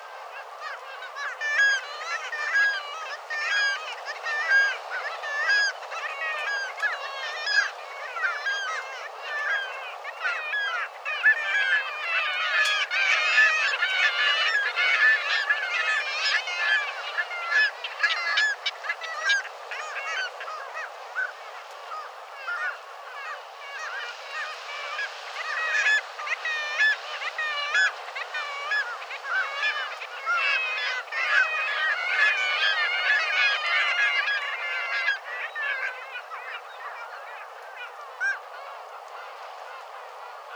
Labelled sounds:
Black-legged Kittiwake (Rissa tridactyla)
- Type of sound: call
- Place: Arrondissement de Bayeux (near Saint-Pierre-du-Mont), Calvados, Normandy, France
- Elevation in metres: 20
- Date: 2024-03-06 13:35